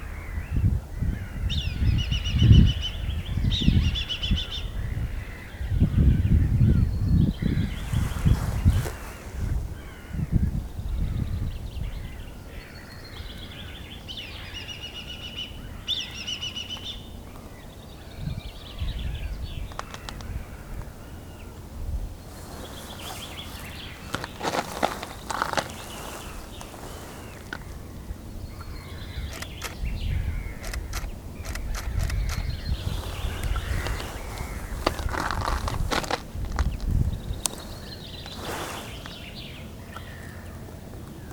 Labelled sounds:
Black Kite (Milvus migrans)
- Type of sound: flight call